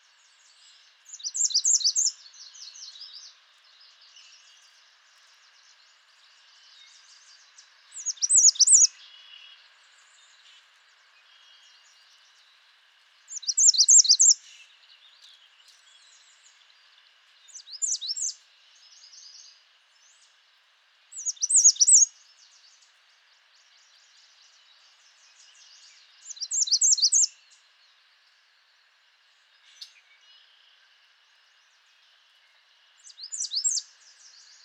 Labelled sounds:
American Redstart (Setophaga ruticilla)
- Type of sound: song